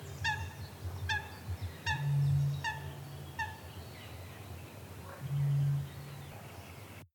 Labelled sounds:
Eurasian Coot (Fulica atra)
- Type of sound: call
- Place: Gmina Rajgród (near Rajgród), grajewski, podlaskie, Poland
- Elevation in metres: 120
- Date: 2019-06-04 17:00